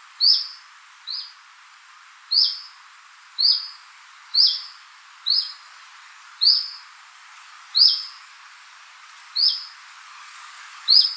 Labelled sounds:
Common Chiffchaff (Phylloscopus collybita)
- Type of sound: call